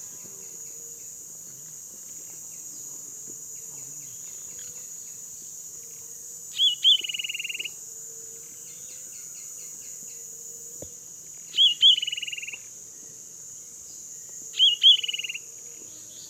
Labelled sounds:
Ashy-headed Greenlet (Hylophilus pectoralis)
- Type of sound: song